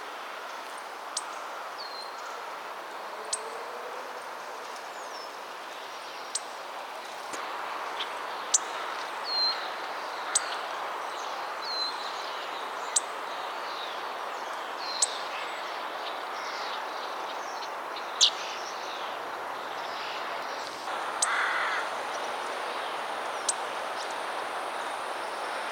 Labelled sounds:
Common Yellowthroat (Geothlypis trichas)
- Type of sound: call